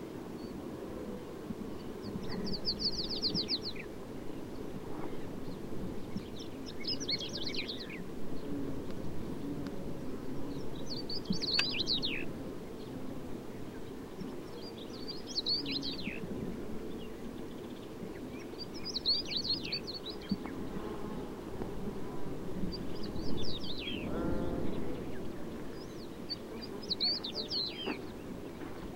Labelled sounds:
Hume's Short-toed Lark (Calandrella acutirostris)
- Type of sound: song